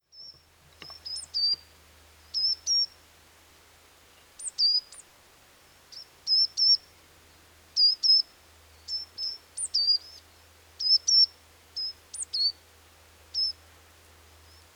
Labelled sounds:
Coal Tit (Periparus ater)
- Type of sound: call
- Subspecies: britannicus
- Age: adult, juvenile
- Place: Great Britain, Norfolk, England, United Kingdom
- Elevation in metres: 30
- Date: 2020-06-20 11:00